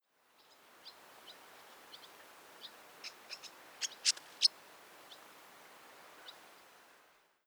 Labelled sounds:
Barn Swallow (Hirundo rustica)
- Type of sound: call
- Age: juvenile
- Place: Mustvee, Mustvee Rural Municipality, Jõgeva maakond, Estonia
- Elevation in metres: 40
- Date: 2021-08-22 06:00
- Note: Dry swet. HPF NR